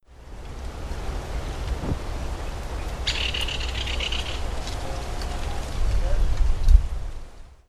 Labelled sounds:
White-winged Woodpecker (Dendrocopos leucopterus)
- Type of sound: call
- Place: Jomboy District, Samarkand Province, Uzbekistan
- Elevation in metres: 750
- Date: 2015-05-27 10:00